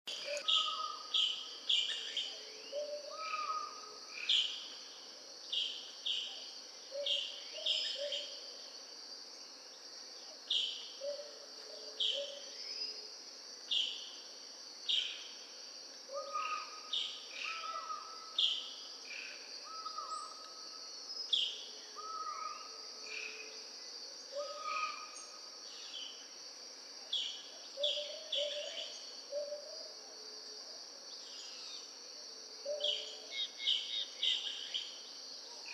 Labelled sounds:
Boat-billed Flycatcher (Megarynchus pitangua)
- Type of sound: dawn song
- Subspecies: tardiusculus
- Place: Tecuitata (pueblo), Nayarit, Mexico
- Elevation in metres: 500
- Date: 2019-04-28 06:19
- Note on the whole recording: not seen making the vocalization (but present in the area); interval shortened at 2:26 and 3:48